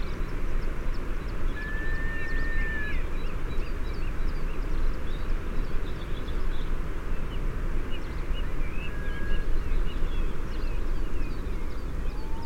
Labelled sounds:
Eurasian Curlew (Numenius arquata)